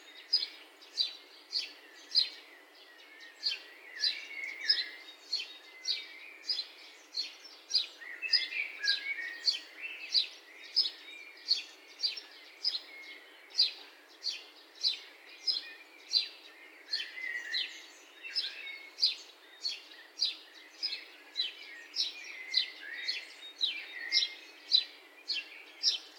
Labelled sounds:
House Sparrow (Passer domesticus)